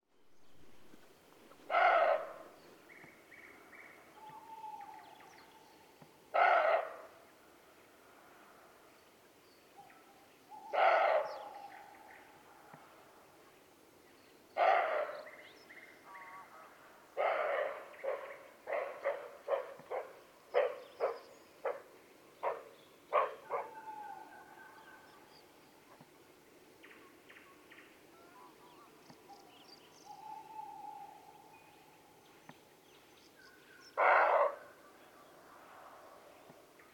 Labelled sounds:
Tawny Owl (Strix aluco)
- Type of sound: call, song
- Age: adult
- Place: Angarnsjöängen, Vallentuna Municipality, Stockholms län, Sweden
- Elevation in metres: 10
- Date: 2022-05-20 03:00
- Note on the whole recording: Incredible soundscape of barking Roe Deer